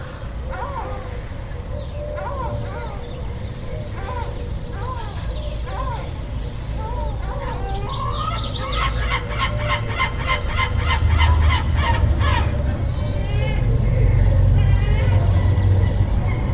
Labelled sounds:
Yellow-legged Gull (Larus michahellis)
- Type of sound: call, song
- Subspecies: michahellis
- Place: Essaouira, Morocco
- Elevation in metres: 1
- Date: 2011-03-25